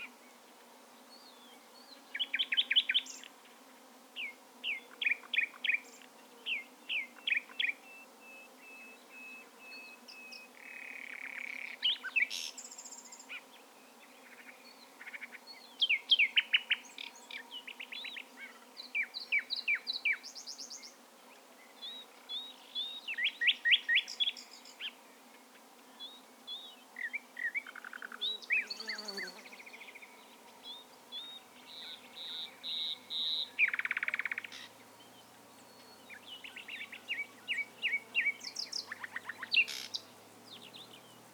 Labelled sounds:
Common Nightingale (Luscinia megarhynchos)
- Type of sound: song